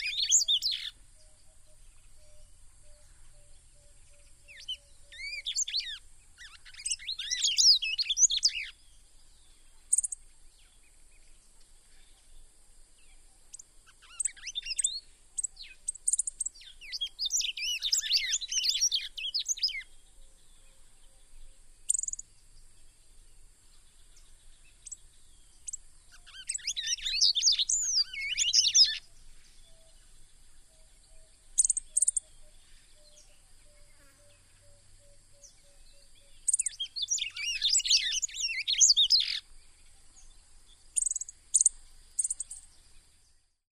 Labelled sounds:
Chestnut-crowned Sparrow-Weaver (Plocepasser superciliosus)
- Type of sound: song